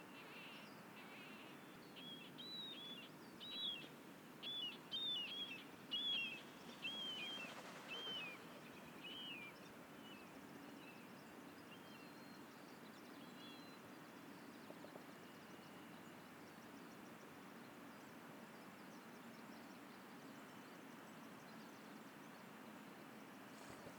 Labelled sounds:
Marbled Murrelet (Brachyramphus marmoratus)
- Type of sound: flight call, keers, wavered grunts and wing flapping
- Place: Redwood National and State Parks (near Orick), Humboldt County, California, United States
- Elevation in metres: 50
- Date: 2015-04-01 06:25
- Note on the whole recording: The first 10 seconds of this recording has 3 highlights contained in the subsequent unedited body. They were put at the beginning of the recording to display well on the spectrogram. These highlights are two quavered grunts, overlapping keers and the wing noise of a very close non-vocal flyby. Unfortunately despite the wing noise's proximity, it was off axis to mic, therefore a whistled quality is lacking in this recording. Beyond this 10 second sampler, this 6.5 minute recording captures somewhat close flybys of multiple Marbled Murrelets. This recording was made with an iPhone 5s with a Sennheiser shotgun microphone and Røde Rec application. bouts of MAMU vocs: 1:05, 4:04, 4:32, 5:28 wing flaps: 4:16